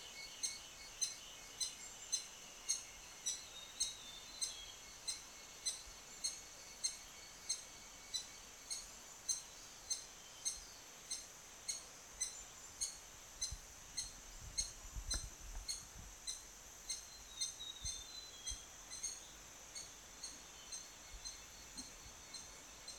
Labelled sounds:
Maroon Woodpecker (Blythipicus rubiginosus)